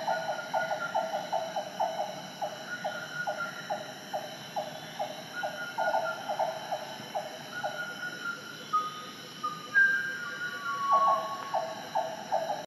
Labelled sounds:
Bornean Black Magpie (Platysmurus aterrimus)
- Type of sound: song